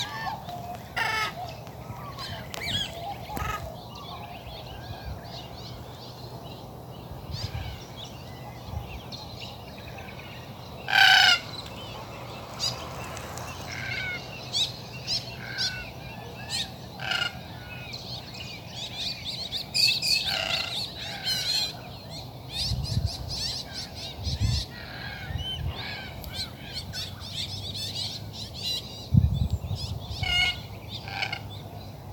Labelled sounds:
Red-tailed Black Cockatoo (Calyptorhynchus banksii)
- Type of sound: call
- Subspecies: banksii
- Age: adult
- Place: Charles Darwin University, Darwin Municipality, Northern Territory, Australia
- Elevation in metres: 10
- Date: 2021-06-04 07:36